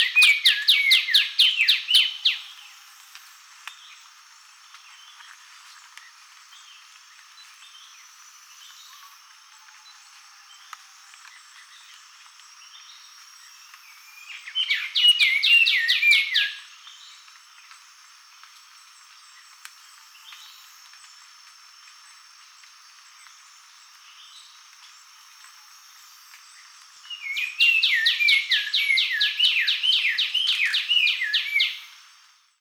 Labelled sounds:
Sooty-capped Babbler (Malacopteron affine)